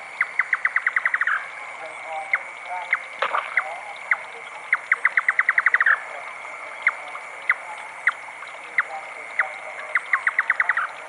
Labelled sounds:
Indian Nightjar (Caprimulgus asiaticus)
- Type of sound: song